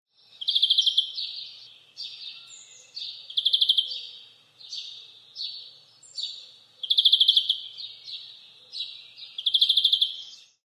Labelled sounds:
European Greenfinch (Chloris chloris)
- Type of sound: call
- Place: Uppsala, Sweden
- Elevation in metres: 50
- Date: 2011-06-26 04:10